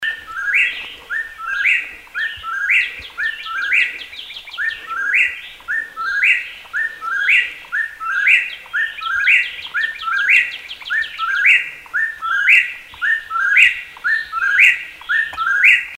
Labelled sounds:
Eastern Whip-poor-will (Antrostomus vociferus)
- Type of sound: song
- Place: Foothills Parkway, Walland, Tennessee, United States
- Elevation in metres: 400
- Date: 2012-05-06
- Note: Singing from the ground on the grassy verge next to the road